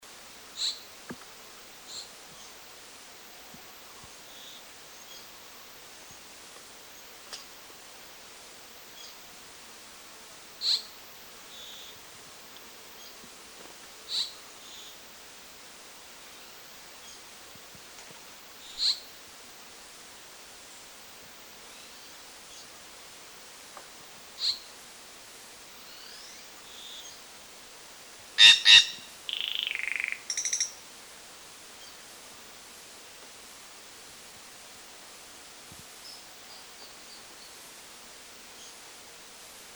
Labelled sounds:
Green Jay (Cyanocorax luxuosus)
- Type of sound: call
- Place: Rio Bravo Research Area, Orange Walk Dist., Belize
- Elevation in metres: 100
- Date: 1994-02-24
- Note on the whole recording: Natural calls from small group. Various different vocalizations, including what I am quite sure is the source of the 'wild eep' of widespread Macintosh fame